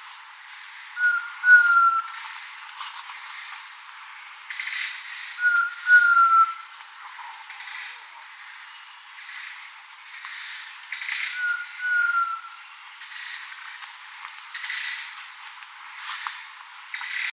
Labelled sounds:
Ochre-striped Antpitta (Grallaria dignissima)